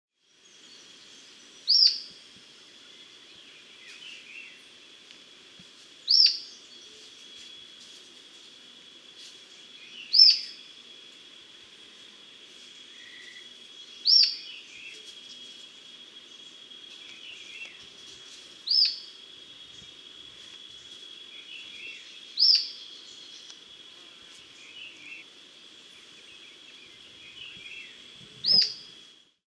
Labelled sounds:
Rough-legged Tyrannulet (Phyllomyias burmeisteri)
- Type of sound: call
- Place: Calilegua NP, Jujuy, Argentina
- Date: 2013-10-20 11:00